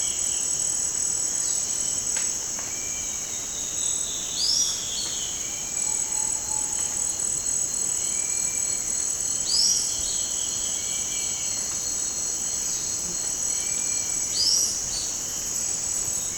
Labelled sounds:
Orange-eyed Flatbill (Tolmomyias traylori)
- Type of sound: call
- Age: adult
- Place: Tierra Blanca, Loreto, Peru
- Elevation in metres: 170
- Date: 2013-06-15 08:00